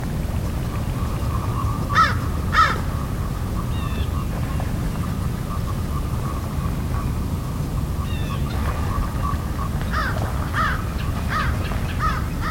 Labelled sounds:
Common Merganser (Mergus merganser)
- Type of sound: call
- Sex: male
- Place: Assunpink Wildlife Management Area, Monmouth County, New Jersey, United States
- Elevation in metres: 30
- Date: 2020-01-31 10:00
- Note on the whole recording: 100 Birds on a Lake, stretching neck and tossing head